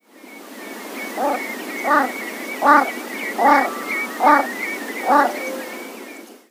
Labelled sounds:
Common Shelduck (Tadorna tadorna)
- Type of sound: call
- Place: Helmsand, Elpersbuettel, Dithmarschen, Germany
- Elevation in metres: 0
- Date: 2008-05-04
- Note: At the shore of wadden sea. Sound was trapped